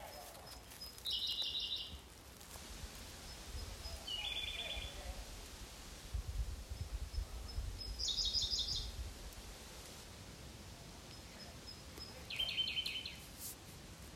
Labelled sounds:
Siberian Blue Robin (Larvivora cyane)
- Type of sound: song
- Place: Baihuashan, Beijing, Beijing Shi, China
- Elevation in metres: 1500
- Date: 2021-06-20 16:22